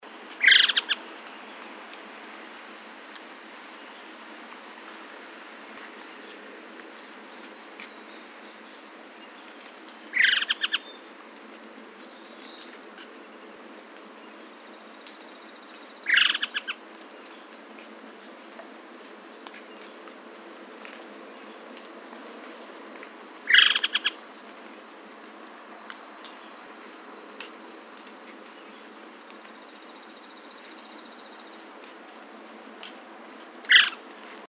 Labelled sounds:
Masked Trogon (Trogon personatus)
- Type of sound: call
- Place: Paty Trail, Huanuco, Peru
- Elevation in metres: 2200
- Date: 2009-12-09 08:20